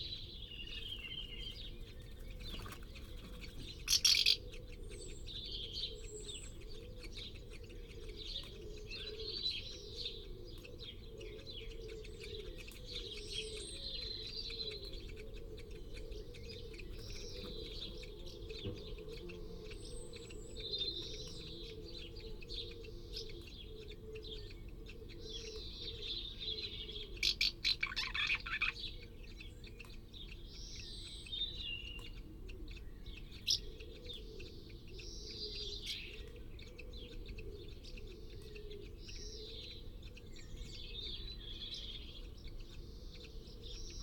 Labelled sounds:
Common House Martin (Delichon urbicum)